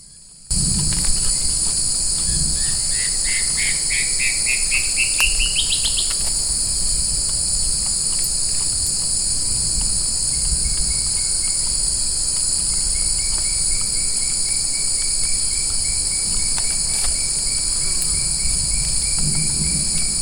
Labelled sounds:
Saturnine Antshrike (Thamnomanes saturninus)
- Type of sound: song
- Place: Reserva Natural Palmarí, Río Javarí, Amazonas, Brazil., Brazil
- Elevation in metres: 80
- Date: 2021-07-27 10:39